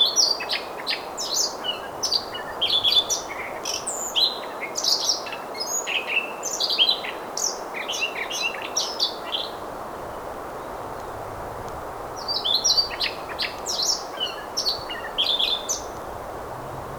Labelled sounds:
Siberian Rubythroat (Calliope calliope)
- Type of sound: song